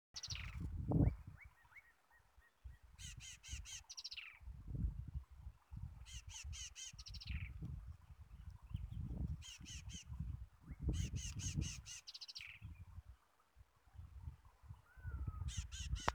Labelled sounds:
Rattling Cisticola (Cisticola chiniana)
- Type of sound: song
- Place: kwakilusu, oloitoktok, Kenya
- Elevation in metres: 1400
- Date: 2018-09-22 09:42